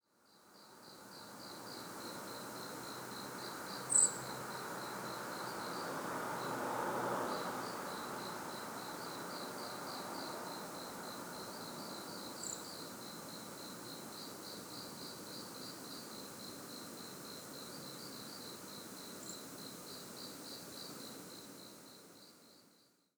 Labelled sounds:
Pale Thrush (Turdus pallidus)
- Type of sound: call, nocturnal flight call
- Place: Tianlin Community, Shanghai, China
- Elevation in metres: 10
- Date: 2022-11-12 03:00